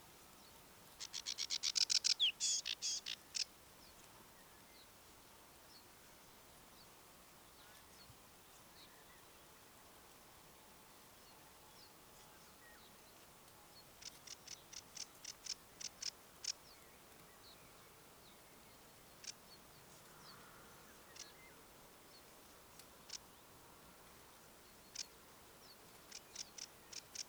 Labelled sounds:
Sedge Warbler (Acrocephalus schoenobaenus)
- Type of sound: call, song
- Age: adult
- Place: Gmina Góra, górowski, Dolnośląskie, Poland
- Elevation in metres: 80
- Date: 2023-05-04 17:55
- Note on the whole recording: Meadows complex with small narrow reed beds along ditches. Bird singing from a reed. Very nearby another bird not singing. Both birds behaving as a breeding pair. No edit